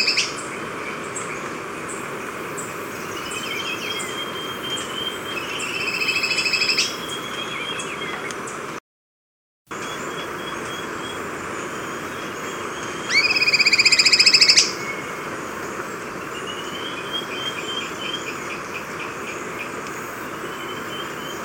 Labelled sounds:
White-throated Spadebill (Platyrinchus mystaceus)
- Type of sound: song